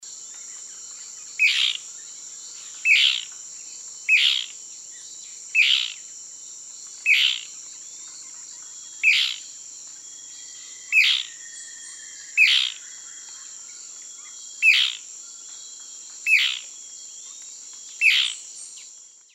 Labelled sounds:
Blackish Antbird (Cercomacroides nigrescens)
- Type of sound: call
- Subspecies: approximans
- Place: Parque Nacional da Amazônia, Brazil
- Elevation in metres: 50
- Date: 2000-09-05 09:05